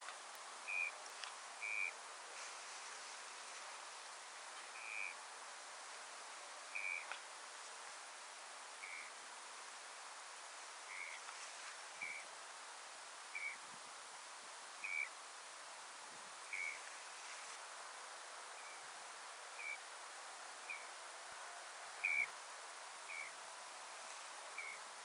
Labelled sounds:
Eurasian Dotterel (Charadrius morinellus)
- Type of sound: flight call
- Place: Hochfläche östlich Hochdorf an der Enz bei Ludwigsburg, Baden-Württemberg, Germany
- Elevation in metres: 340
- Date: 2015-08-24 08:25